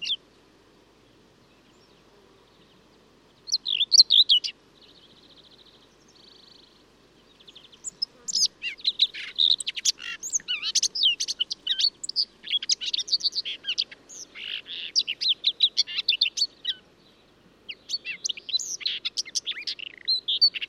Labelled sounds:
Common Whitethroat (Curruca communis)
- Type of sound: song